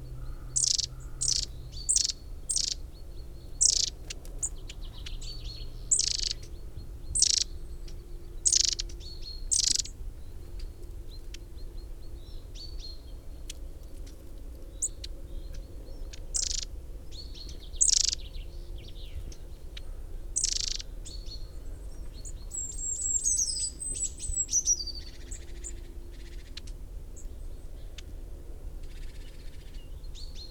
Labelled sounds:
Long-tailed Tit (Aegithalos caudatus)
- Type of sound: call